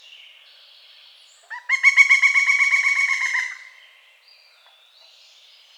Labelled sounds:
Pileated Woodpecker (Dryocopus pileatus)
- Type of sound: call
- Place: Wyalusing State Park, Wisconsin, United States
- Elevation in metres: 340
- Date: 2010-06-07 08:00